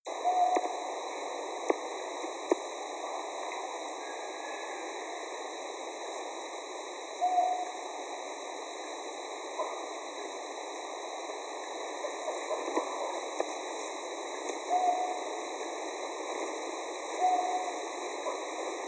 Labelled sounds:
Pemba Scops Owl (Otus pembaensis)
- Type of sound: song
- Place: Pemba North, Ngezi Forest edge, Tanzania
- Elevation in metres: 35
- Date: 2021-01-17 05:30